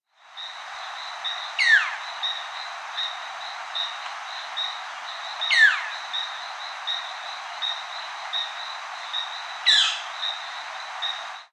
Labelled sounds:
Buff-throated Woodcreeper (Xiphorhynchus guttatus)
- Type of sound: call
- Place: Amazon Manu Lodge, Madre de Dios, Peru
- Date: 2009-07-24 17:00
- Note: ID certainty 100%. (Archiv. tape 544 side A track 52 seq. A)